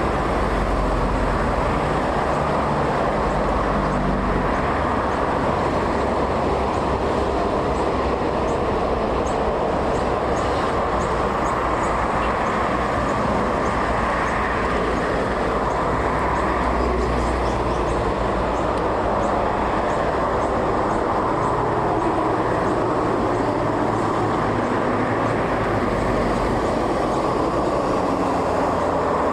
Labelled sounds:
Silver-eared Honeyeater (Lichmera alboauricularis)
- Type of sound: call